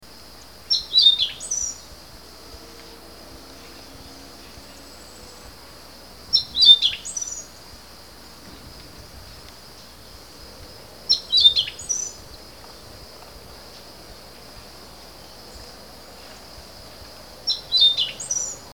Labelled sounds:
Orange-billed Nightingale-Thrush (Catharus aurantiirostris)
- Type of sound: song
- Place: Highway to Wilson Botanical Garden, Las Cruces, Puntaneras, Costa Rica
- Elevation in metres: 1000
- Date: 1993-11-25